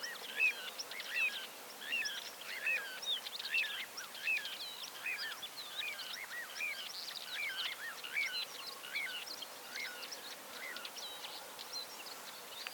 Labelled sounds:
Little Ringed Plover (Charadrius dubius)
- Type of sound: song